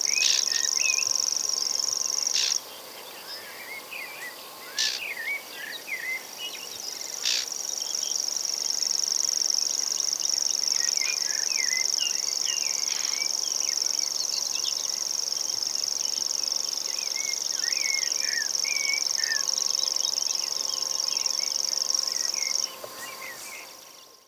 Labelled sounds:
Common Grasshopper Warbler (Locustella naevia)
- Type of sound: song